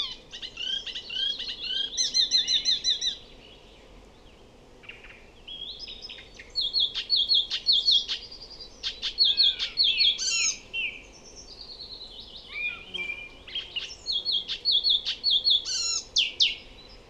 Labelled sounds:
Icterine Warbler (Hippolais icterina)
- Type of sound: song